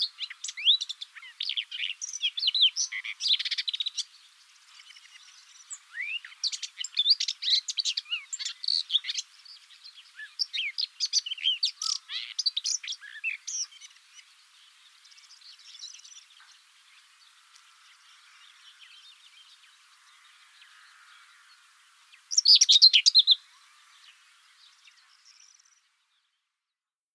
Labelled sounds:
Common Whitethroat (Curruca communis)
- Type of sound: song